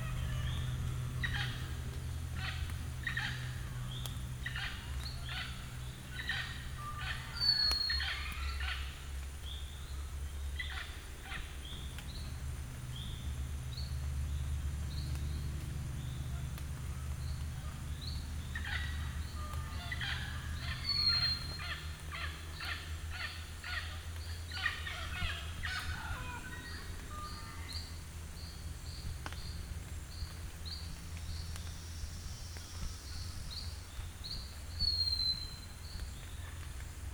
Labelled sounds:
Southern Nightingale-Wren (Microcerculus marginatus)
- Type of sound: song